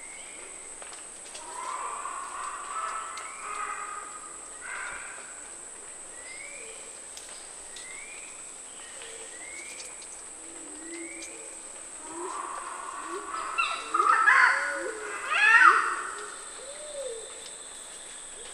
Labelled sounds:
Orange-footed Scrubfowl (Megapodius reinwardt)
- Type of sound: song